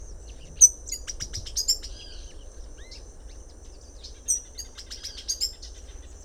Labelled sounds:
Cinnamon-bellied Saltator (Saltator grandis)
- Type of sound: call
- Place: Isla del Rey, Nayarit, San Blas, Nayarit, Mexico
- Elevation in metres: 10
- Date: 2019-02-01 10:00
- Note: wildtronics mono amplified tascam Dr05 Normalized and Aufilter in Audacity